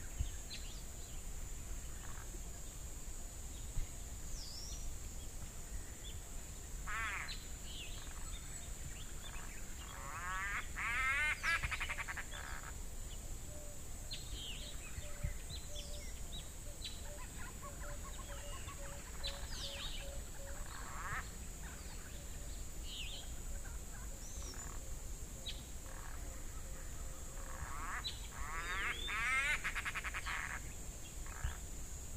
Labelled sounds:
Broad-billed Roller (Eurystomus glaucurus)
- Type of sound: call